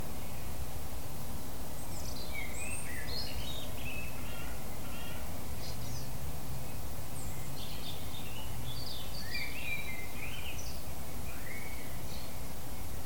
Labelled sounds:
Common Blackbird (Turdus merula)
- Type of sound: song
- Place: Amersfoort, Graaf Janlaan, Utrecht, Netherlands
- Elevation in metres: 10
- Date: 2019-03-15 06:00
- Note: imitating cat or garrulus glandiarus?